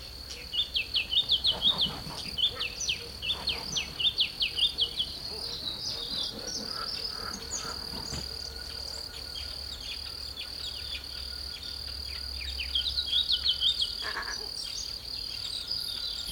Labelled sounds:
Black-and-white Shrike-flycatcher (Bias musicus)
- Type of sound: song
- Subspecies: musicus
- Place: Bigodi Swamp, southeast of Kibale NP, Bunyoro, Uganda
- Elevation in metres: 1200
- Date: 2023-07-03 08:30
- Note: Not seen by me